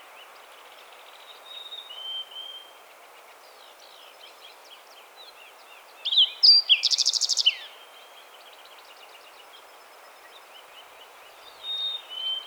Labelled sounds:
Green-tailed Towhee (Pipilo chlorurus)
- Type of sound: song